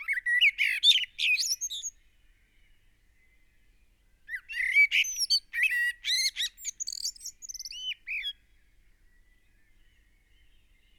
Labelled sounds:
Common Blackbird (Turdus merula)
- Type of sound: song